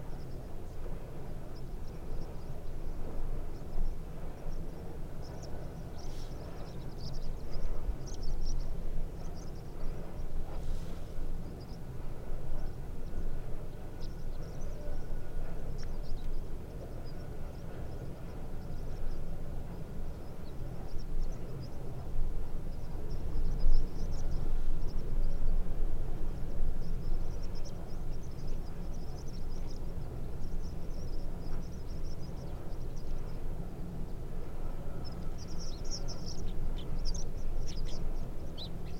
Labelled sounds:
Grey-crowned Rosy Finch (Leucosticte tephrocotis)